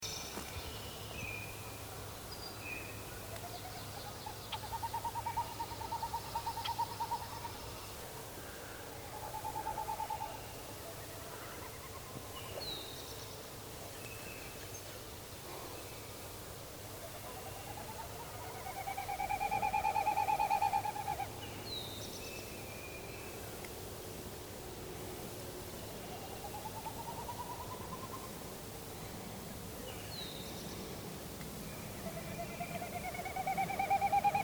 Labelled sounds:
Wilson's Snipe (Gallinago delicata)
- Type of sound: winnowing sound. made by wind rushing through outspread tail feathers during cou
- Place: Watts Flats WMA, Town of Harmony (near Ashville), Chautauqua County, New York, United States
- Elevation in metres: 440
- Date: 2016-04-16 07:30
- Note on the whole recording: From Cornell Lab of Ornithology: "All About Birds." The sound is usually produced as the birds dive, but can also be generated when the bird levels out following a dive. Males perform the winnowing flight to defend territory and attract mates. Females also winnow prior to breeding, but stop as soon as they begin to nest